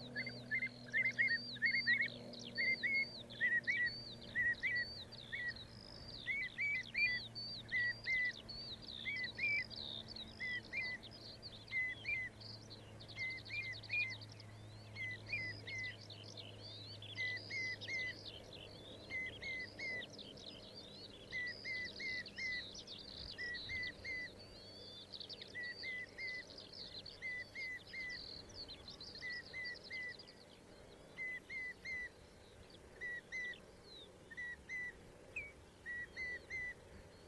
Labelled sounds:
Common Redshank (Tringa totanus)